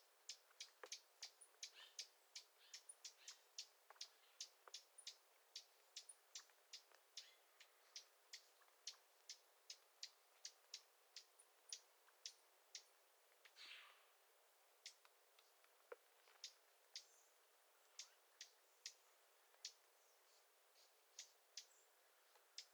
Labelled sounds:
Patagonian Sierra Finch (Phrygilus patagonicus)
- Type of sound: call